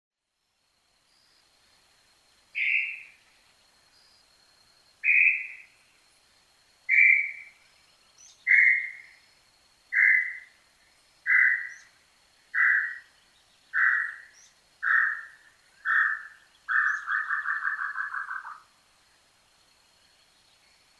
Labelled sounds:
Tataupa Tinamou (Crypturellus tataupa)
- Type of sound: Song
- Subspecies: tataupa
- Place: Serrania de Acambuco, Tartagal, Salta, Argentina
- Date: 2005-07-02